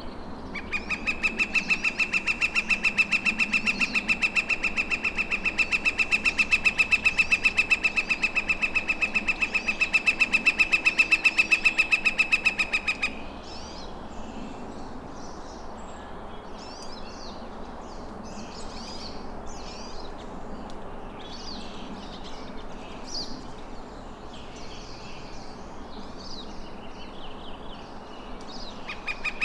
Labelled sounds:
Northern Flicker (Colaptes auratus)
- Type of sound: song